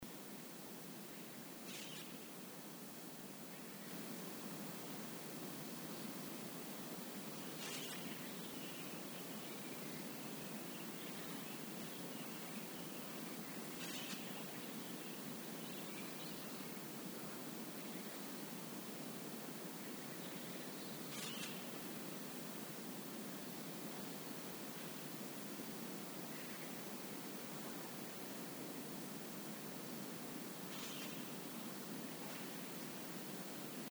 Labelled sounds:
Large Cuckooshrike (Coracina macei)
- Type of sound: flight call
- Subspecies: siamensis
- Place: near Saw (on road to Chauk), Myanmar
- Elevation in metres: 500
- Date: 2014-12-08 06:58